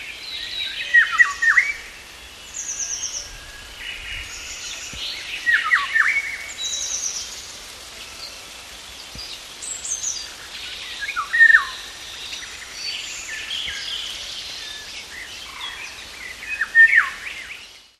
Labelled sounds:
Eurasian Golden Oriole (Oriolus oriolus)
- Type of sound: song